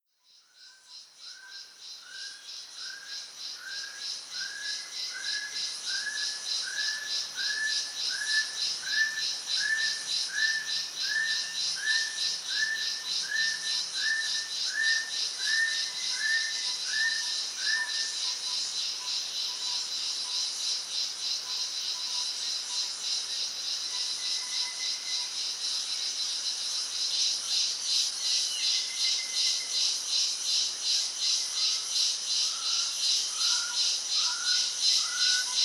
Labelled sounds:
Malayan Partridge (Arborophila campbelli)
- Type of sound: song
- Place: Fraser's Hill, Pahang, Malaysia
- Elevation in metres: 1220
- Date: 1988-03-19 08:00